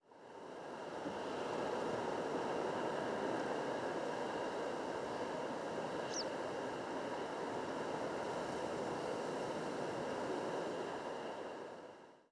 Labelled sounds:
Western Yellow Wagtail (Motacilla flava)
- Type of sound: nocturnal flight call
- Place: Landsort, Nynäshamn Municipality, Stockholms län, Sweden
- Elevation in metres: 10
- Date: 2023-08-19 04:30